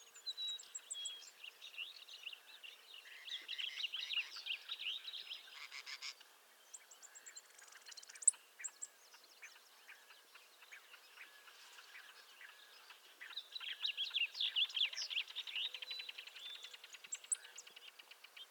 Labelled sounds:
Botteri's Sparrow (Peucaea botterii)